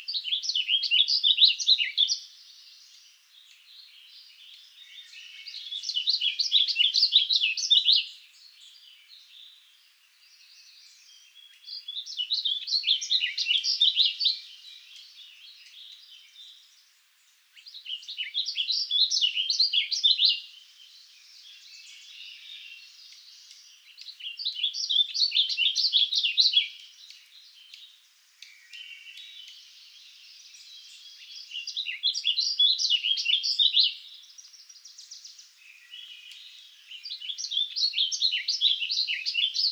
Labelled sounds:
Warbling Vireo (Vireo gilvus)
- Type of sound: song